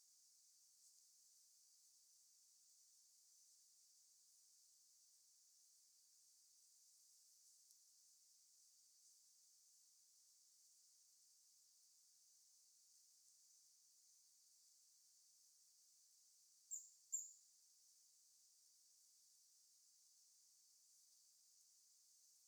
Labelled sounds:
Spotted Berrypecker (Rhamphocharis piperata)
- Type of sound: call